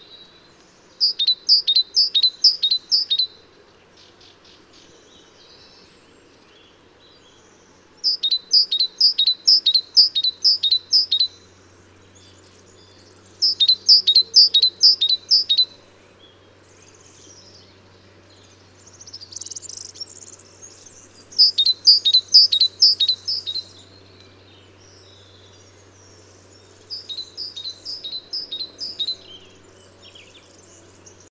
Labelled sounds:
Great Tit (Parus major)
- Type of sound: song